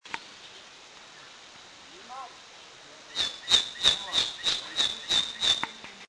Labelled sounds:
Rwenzori Apalis (Oreolais ruwenzorii)
- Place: Uwinka, Nyungwe, Rwanda
- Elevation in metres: 2300
- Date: 2009-12-22 07:30